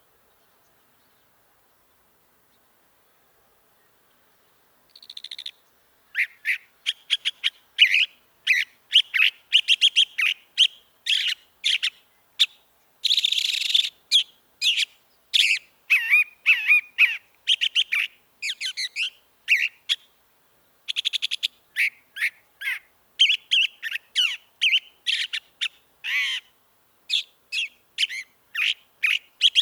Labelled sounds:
California Thrasher (Toxostoma redivivum)
- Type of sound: song